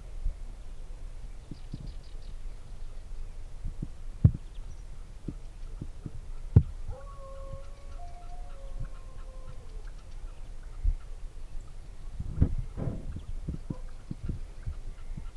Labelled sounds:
Red-legged Partridge (Alectoris rufa)
- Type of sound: song